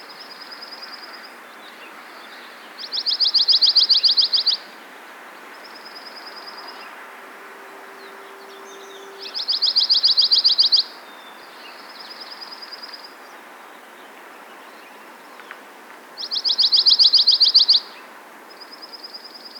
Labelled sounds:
Dark-eyed Junco (Junco hyemalis)
- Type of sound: song